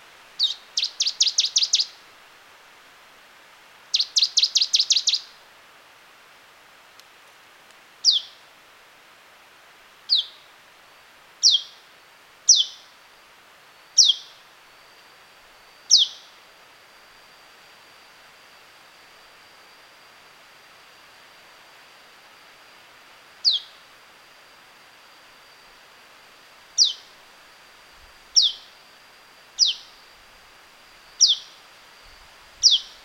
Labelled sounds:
Rufescent Prinia (Prinia rufescens)
- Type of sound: song